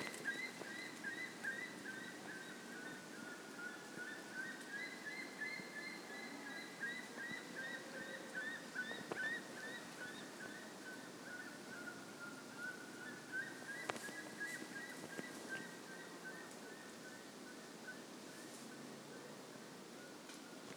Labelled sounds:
Crowned Eagle (Stephanoaetus coronatus)
- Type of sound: flight call, song
- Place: Wumingu (near Wundanyi), Wundanyi, Taita-Taveta County, Kenya
- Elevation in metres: 1800
- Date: 2023-08-19 09:30